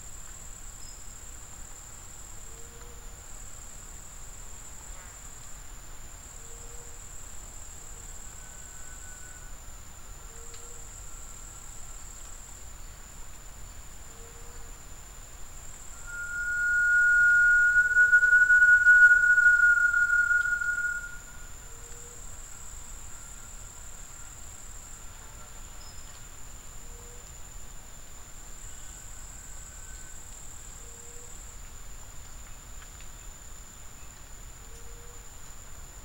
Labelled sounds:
Brazilian Tinamou (Crypturellus strigulosus)
- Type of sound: song